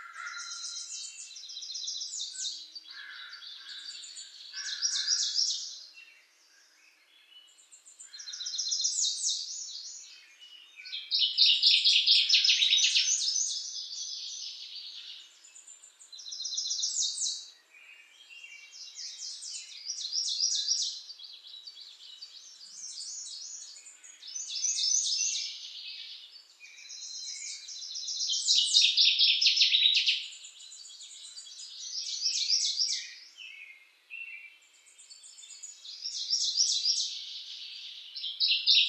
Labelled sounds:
Northern Waterthrush (Parkesia noveboracensis)
- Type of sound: song